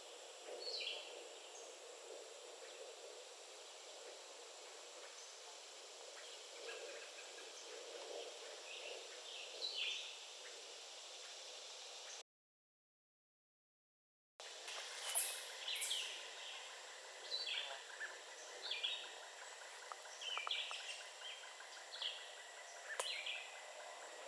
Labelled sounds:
Pileated Woodpecker (Dryocopus pileatus)
- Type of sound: call